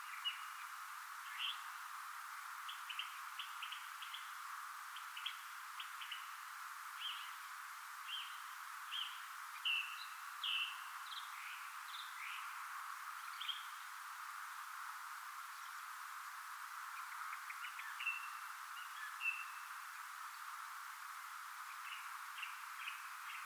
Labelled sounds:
Song Thrush (Turdus philomelos)
- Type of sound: song